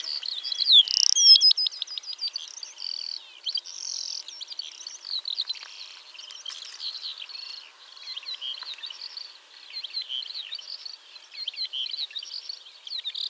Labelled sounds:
Calandra Lark (Melanocorypha calandra)
- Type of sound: song
- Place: Saint-Martin-de-Crau, Bouches-du-Rhône, Provence-Alpes-Côte d'Azur, France
- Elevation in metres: 20
- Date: 2018-04-14 08:00